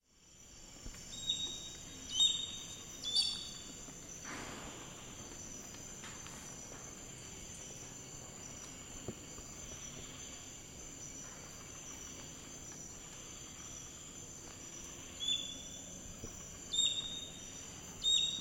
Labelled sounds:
Wallace's Hawk-Eagle (Nisaetus nanus)
- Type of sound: call
- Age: juvenile
- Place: Rainforest Discovery Centre, Sepilok, Malaysia
- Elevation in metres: 30
- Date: 2018-02-15 18:00
- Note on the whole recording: Very tame juvenile (aged by plumage features) by canopy tower. Seen closely and very vocal at dusk. Two cuts of same bird, taken several mins apart